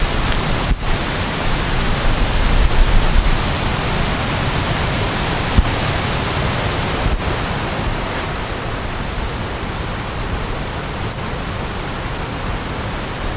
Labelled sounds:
Plumbeous Water Redstart (Phoenicurus fuliginosus)
- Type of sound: call
- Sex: female
- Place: Jiaoxi Township, Yilan County, Taiwan
- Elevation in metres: 220
- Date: 2023-01-21 13:58